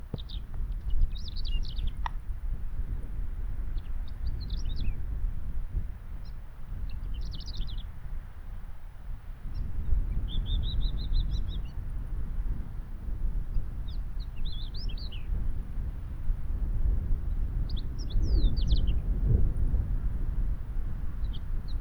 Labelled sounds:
Greater Short-toed Lark (Calandrella brachydactyla)
- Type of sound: song
- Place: Cabras, Provincia di Oristano, Sardegna, Italy
- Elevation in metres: 0
- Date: 2016-06-25 14:30